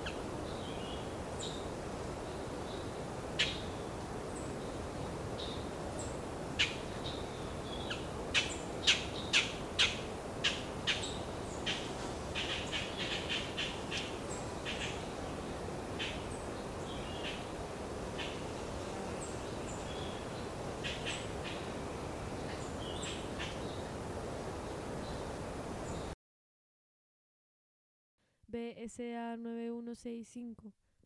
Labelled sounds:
Colombian Mountain Grackle (Macroagelaius subalaris)